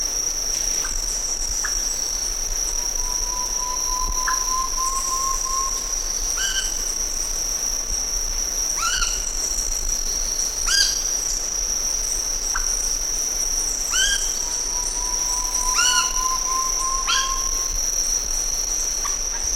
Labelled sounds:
Tepui Antpitta (Myrmothera simplex)
- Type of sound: song
- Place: Upper escalera, Bolivar 1000 -, Venezuela
- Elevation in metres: 1400
- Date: 1994-10-22 16:30